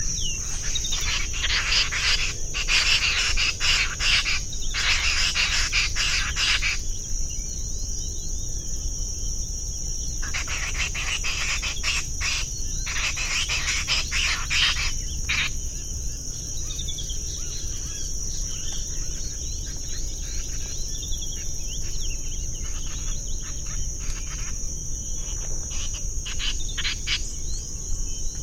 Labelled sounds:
Band-backed Wren (Campylorhynchus zonatus)
- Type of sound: song
- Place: Minatitlán, Minatitlán, Veracruz, Mexico
- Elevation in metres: 10
- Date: 2015-07-02 07:00
- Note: wildtronics. Typical song of the species, here in Veracruz